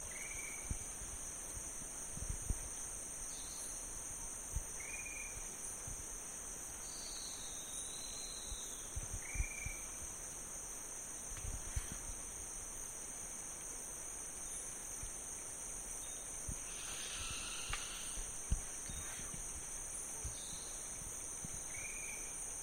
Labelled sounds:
Zimmer's Tody-Tyrant (Hemitriccus minimus)
- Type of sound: song
- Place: Nueva York Peatlands, Peru
- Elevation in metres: 110
- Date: 2013-09-06 12:22
- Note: In peatland pole forest